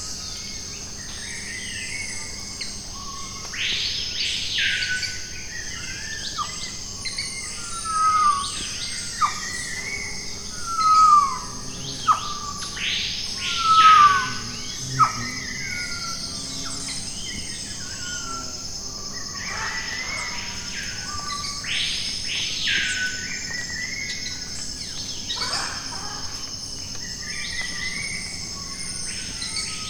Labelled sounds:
Pavonine Quetzal (Pharomachrus pavoninus)
- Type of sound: song